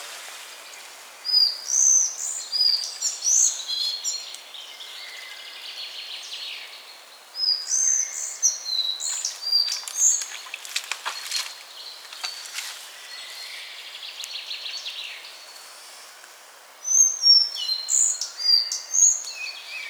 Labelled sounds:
Collared Flycatcher (Ficedula albicollis)
- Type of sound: song
- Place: Gmina Białowieża (near Teremiski), Hajnówka County, Podlaskie Voivodeship, Poland
- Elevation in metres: 160
- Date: 2022-05-08 08:00